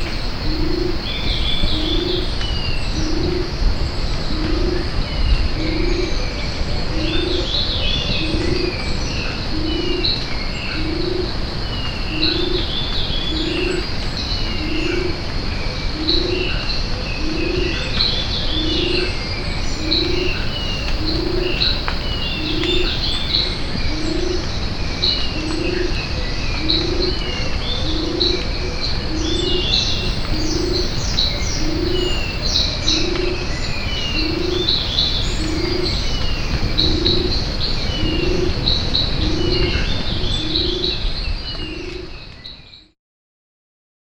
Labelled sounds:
Cream-breasted Fruit Dove (Ptilinopus merrilli)
- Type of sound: song